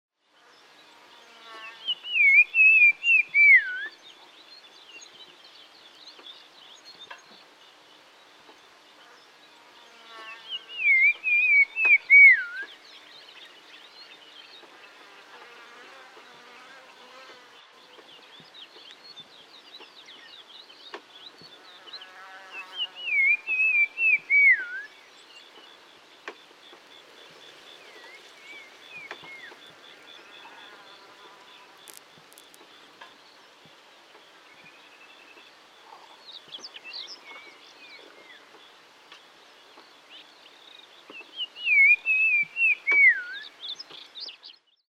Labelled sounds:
Black-crowned Tchagra (Tchagra senegalus)
- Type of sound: song
- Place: Area around Manyenjere forest, Nyika NP, Zambia
- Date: 2017-12-10 09:30